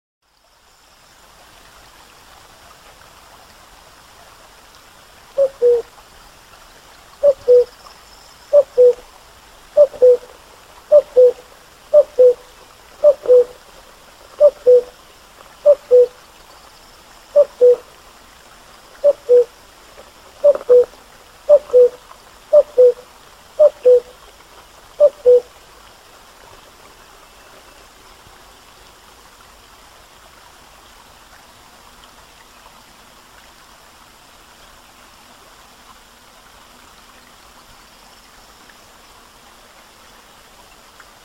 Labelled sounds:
Common Cuckoo (Cuculus canorus)
- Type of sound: song
- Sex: male
- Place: Chervenakovets, Strelcha, Pazardzhik Province, Bulgaria
- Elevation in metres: 480
- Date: 2015-04-26 19:37